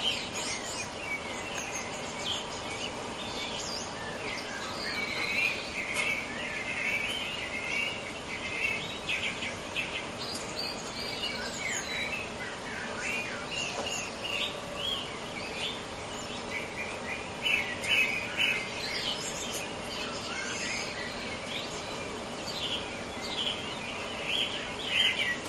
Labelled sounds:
Song Thrush (Turdus philomelos)
- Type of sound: song